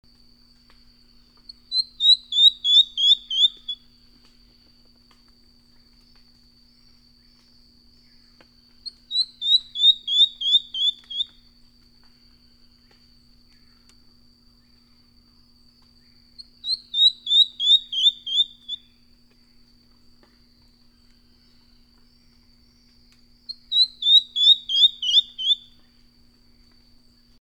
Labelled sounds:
Dusky Leaftosser (Sclerurus obscurior)
- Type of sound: song
- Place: Ubatuba, SP. Folha Seca, Brazil
- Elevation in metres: 10
- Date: 2002-06-11 06:39